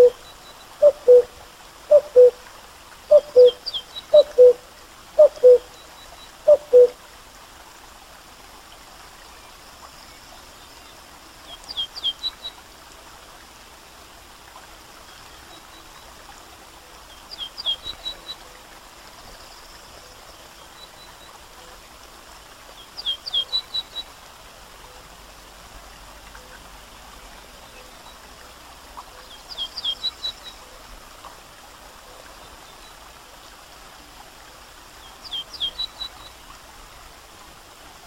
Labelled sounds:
Common Cuckoo (Cuculus canorus)
- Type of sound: song